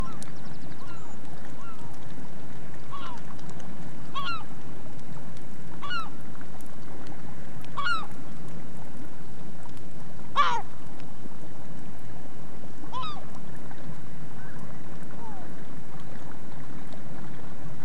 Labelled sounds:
European Herring Gull (Larus argentatus)
- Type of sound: nocturnal flight call
- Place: Barleycove, County Cork, Ireland
- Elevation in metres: 0
- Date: 2022-08-10 07:00